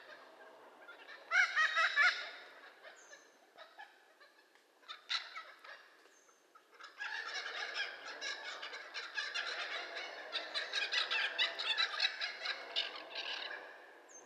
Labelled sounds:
Thick-billed Parrot (Rhynchopsitta pachyrhyncha)
- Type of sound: call